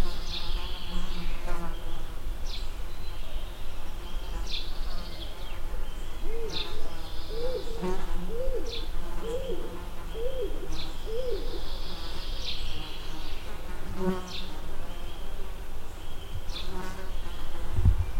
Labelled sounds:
Stock Dove (Columba oenas)
- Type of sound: song